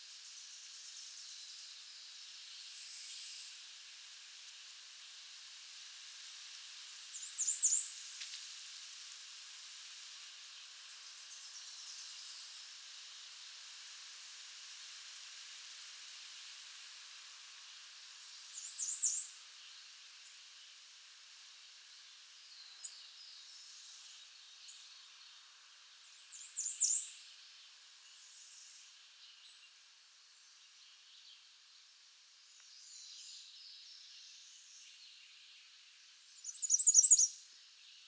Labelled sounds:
American Redstart (Setophaga ruticilla)
- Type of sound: song